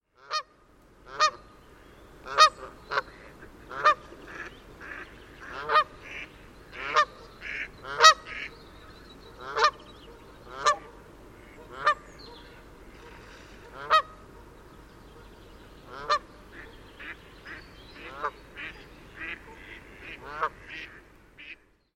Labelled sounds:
Canada Goose (Branta canadensis)
- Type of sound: song
- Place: Verdal, Verdal, Nord-Trøndelag, Norway
- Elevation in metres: 80
- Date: 2017-04-10 11:00